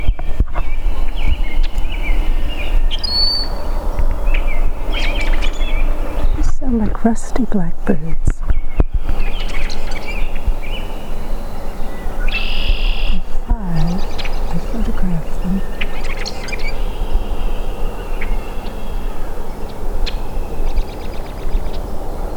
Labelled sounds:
Rusty Blackbird (Euphagus carolinus)
- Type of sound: call, song, Gurgle Song, Creak call, and Chuk call
- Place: Wells Township (near Escanaba), Delta County, Michigan, United States
- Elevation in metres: 220
- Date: 2023-04-13 07:00